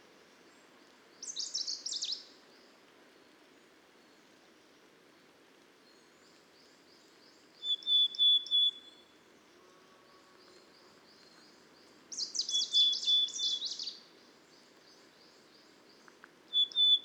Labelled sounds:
Caspian Tit (Poecile hyrcanus)
- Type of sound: song